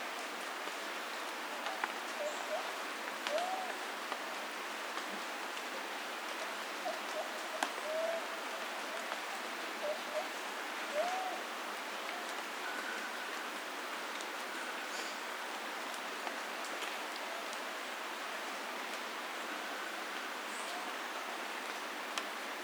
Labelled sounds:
Plumbeous Pigeon (Patagioenas plumbea)